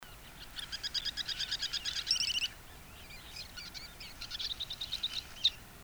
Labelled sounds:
Semipalmated Sandpiper (Calidris pusilla)
- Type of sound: call
- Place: Grant Co., WA, United States
- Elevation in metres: 279
- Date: 2009-08-29 15:35